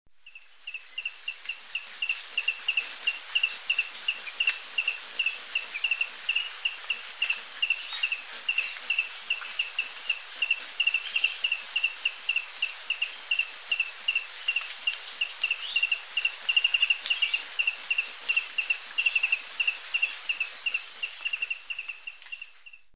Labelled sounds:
White-booted Racket-tail (Ocreatus underwoodii)
- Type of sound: call
- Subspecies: melanantherus
- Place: Pichincha: Tandayapa ridge 3 km SSW Tandayapa, Ecuador
- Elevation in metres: 1900